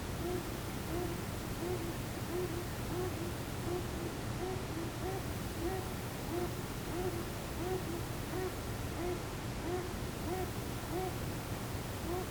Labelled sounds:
Mallard (Anas platyrhynchos)
- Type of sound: call